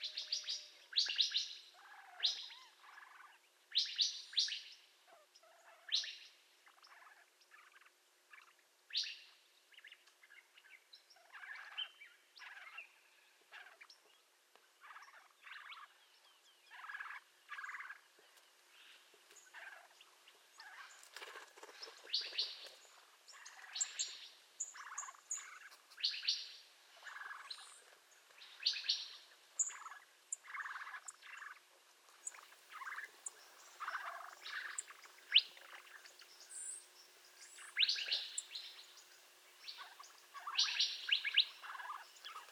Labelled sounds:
Curve-billed Thrasher (Toxostoma curvirostre)
- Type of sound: dawn calling